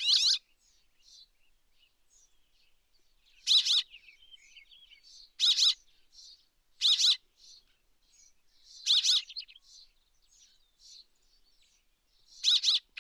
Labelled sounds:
Rock Sparrow (Petronia petronia)
- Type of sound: song